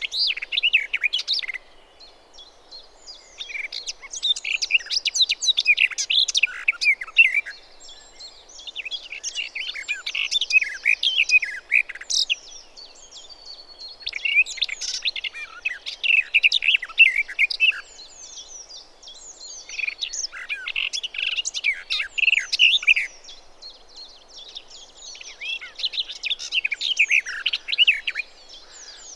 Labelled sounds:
Garden Warbler (Sylvia borin)
- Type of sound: song